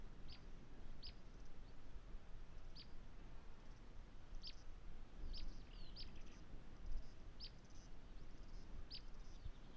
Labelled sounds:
Little Bee-eater (Merops pusillus)
- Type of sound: call
- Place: Satao Elerai, Kajiado County, Kenya
- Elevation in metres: 1500
- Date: 2017-12-25 12:00